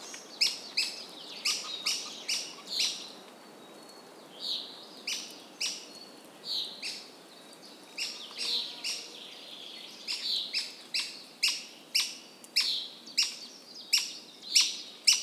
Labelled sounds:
Great Spotted Woodpecker (Dendrocopos major)
- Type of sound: call